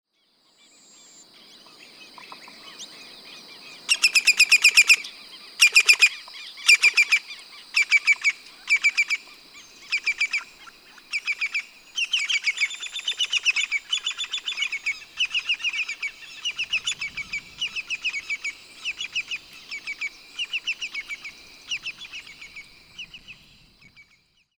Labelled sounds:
Campo Flicker (Colaptes campestris)
- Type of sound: canto
- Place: REVIS Rio dos Frades, Porto Seguro-BA, Bahia, Brazil
- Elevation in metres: 10
- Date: 2017-07-02 06:50